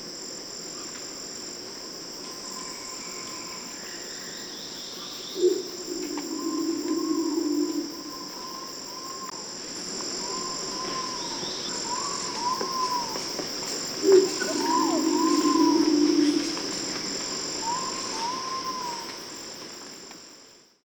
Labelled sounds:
Cinnamon-bellied Imperial Pigeon (Ducula basilica)
- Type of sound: song